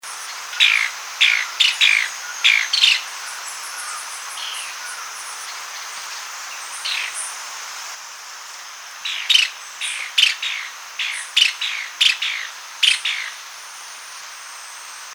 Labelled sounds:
Golden-winged Tody-Flycatcher (Poecilotriccus calopterus)
- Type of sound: song
- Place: Shaime, Zamora-Chinchipe, Ecuador
- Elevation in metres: 900
- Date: 2002-06-17 09:00
- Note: Song from pair. Interval shortened